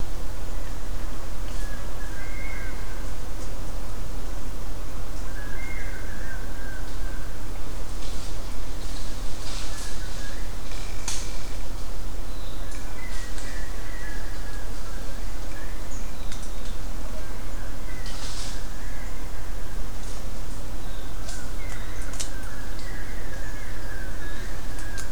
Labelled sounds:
Palani Laughingthrush (Montecincla fairbanki)
- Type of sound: song
- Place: Kodaikanal, Dindigul, Tamil Nadu, India
- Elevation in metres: 2100
- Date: 2019-01-24 11:50